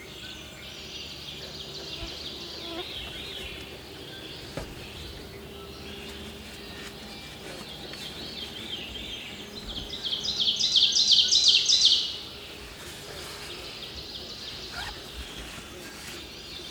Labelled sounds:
Ovenbird (Seiurus aurocapilla)
- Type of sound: song